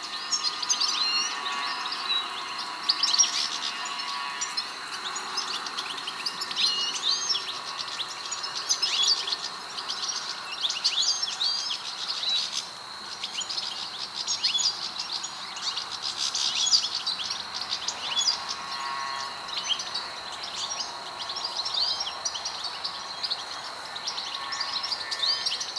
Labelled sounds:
European Goldfinch (Carduelis carduelis)